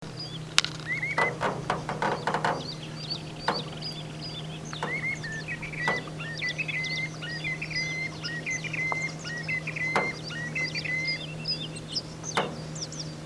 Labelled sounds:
Terek Sandpiper (Xenus cinereus)
- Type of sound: call, song
- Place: Polyana, Yurinskiy rayon, Respublika Mariy El, Russian Federation
- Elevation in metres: 60
- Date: 2015-06-24 12:30